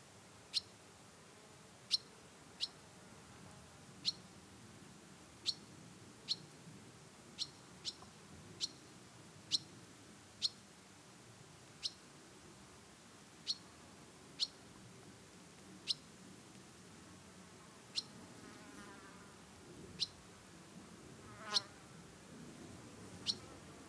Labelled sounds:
Barn Swallow (Hirundo rustica)